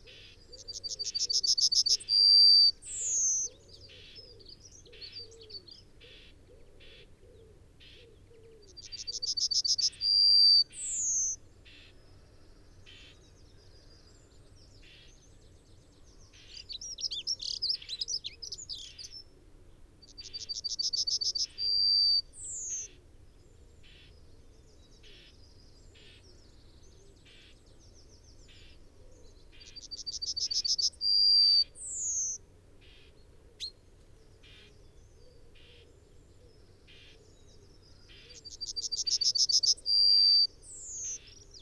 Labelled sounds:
Yellowhammer (Emberiza citrinella)
- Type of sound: song